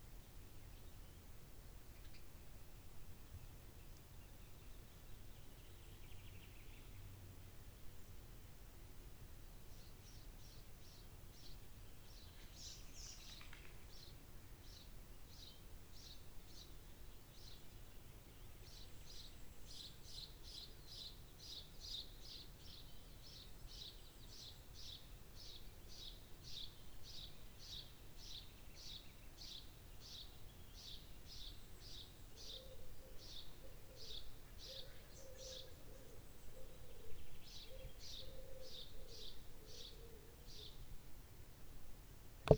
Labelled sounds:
Common Wood Pigeon (Columba palumbus)
- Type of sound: song